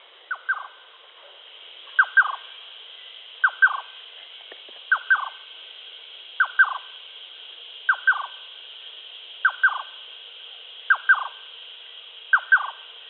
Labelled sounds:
Philippine Nightjar (Caprimulgus manillensis)
- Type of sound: song
- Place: Twin Lakes, Negros Oriental, Central Visayas, Philippines
- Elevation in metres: 900
- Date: 2016-05-17 21:00